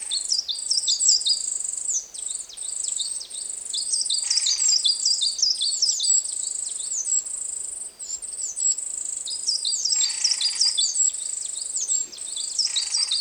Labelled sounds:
Coal Tit (Periparus ater)